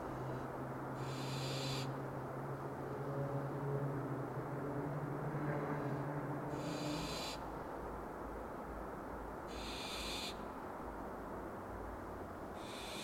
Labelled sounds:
Western Barn Owl (Tyto alba)